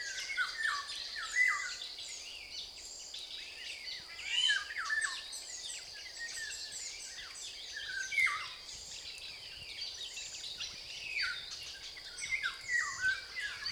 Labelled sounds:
Eurasian Golden Oriole (Oriolus oriolus)